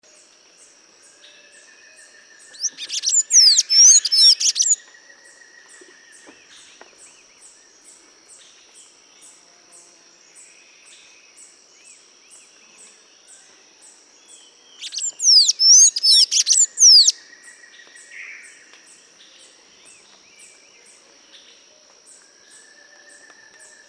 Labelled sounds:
Golden-chevroned Tanager (Thraupis ornata)
- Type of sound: song
- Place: Parque do Zizo, Sao Paulo State, Brazil
- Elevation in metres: 700
- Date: 2006-02-05 06:20
- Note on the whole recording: Humid forest - on top of tree beside pousada